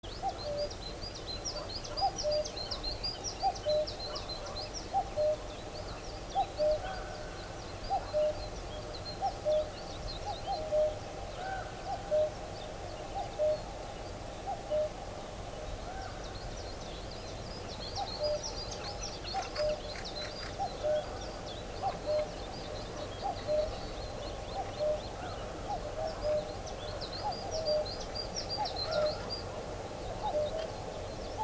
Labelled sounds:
Common Cuckoo (Cuculus canorus)
- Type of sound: song
- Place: Khonuu, Momskiy Natsional'nyy Ulus, Respublika Sakha (Yakutiya), Russian Federation
- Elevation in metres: 200
- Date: 2021-06-07 07:00